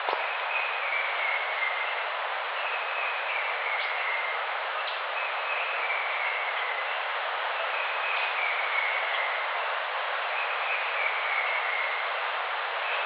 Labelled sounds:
Barred Long-tailed Cuckoo (Cercococcyx montanus)
- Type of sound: call
- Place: Vikongwa camp and general area, Ndundulu, Udzungwa Mts, Tanzania
- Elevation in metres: 1410
- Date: 2018-11-04 08:58
- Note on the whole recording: Volume increase and high pass filter applied using Audacity. Also applied a very aggressive low pass also using Audacity